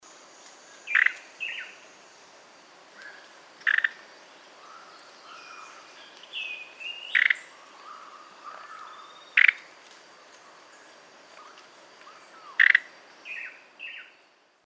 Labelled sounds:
Ochre-faced Tody-Flycatcher (Poecilotriccus plumbeiceps)
- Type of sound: call
- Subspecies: plumbeiceps
- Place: Parque Estadual Intervales. Barra Grande, Brazil
- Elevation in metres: 800
- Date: 2003-10-29 16:44
- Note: Montane forest. In bamboo